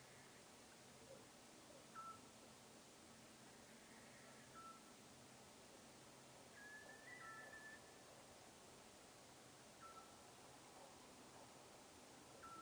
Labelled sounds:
Western Barn Owl (Tyto alba)
- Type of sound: call